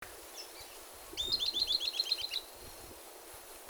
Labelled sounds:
Southern Beardless Tyrannulet (Camptostoma obsoletum)
- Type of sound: song
- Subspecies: cinerascens
- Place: Inhambupe, Inhambupe, Bahia, Brazil
- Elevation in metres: 180
- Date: 2014-03-19 06:00
- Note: FCF0771 - Fonoteca Casa da Floresta